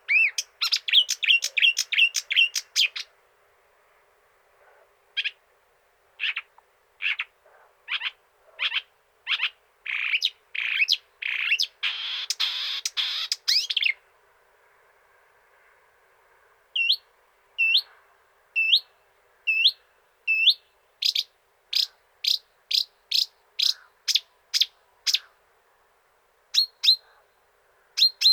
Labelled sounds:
Marsh Warbler (Acrocephalus palustris)
- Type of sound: song